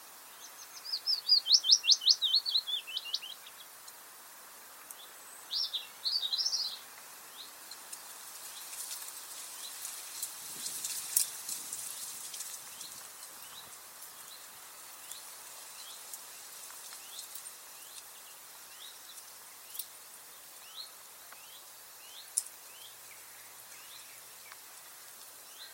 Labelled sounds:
Willow Warbler (Phylloscopus trochilus)
- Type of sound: song